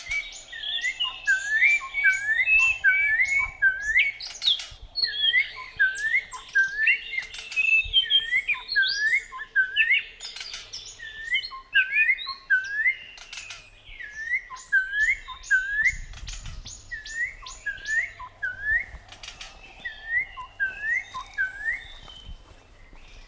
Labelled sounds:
White-browed Robin-Chat (Cossypha heuglini)
- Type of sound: song